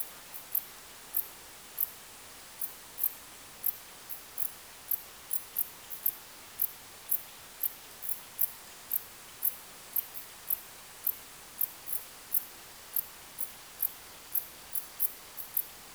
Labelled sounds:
Dark Bush-cricket (Pholidoptera griseoaptera)